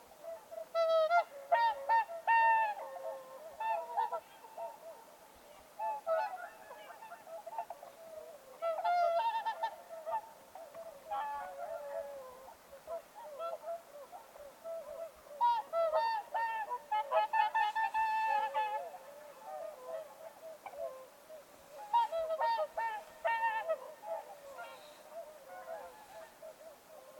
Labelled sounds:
Whooper Swan (Cygnus cygnus)
- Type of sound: alarm call, call
- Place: Gmina Przemków (near Przemków), polkowicki, Województwo dolnośląskie, Poland
- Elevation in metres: 130
- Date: 2019-12-22 14:50
- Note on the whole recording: ca 100 birds on the fish pond